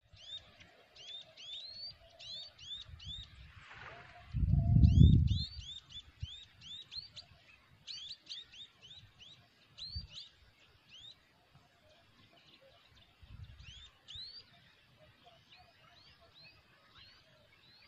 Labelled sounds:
Winding Cisticola (Cisticola marginatus)
- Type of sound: call
- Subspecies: suahelicus
- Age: adult
- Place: Rombo (near Laset), Loitokitok, Kajiado County, Kenya
- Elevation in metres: 1500
- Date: 2021-01-09 18:24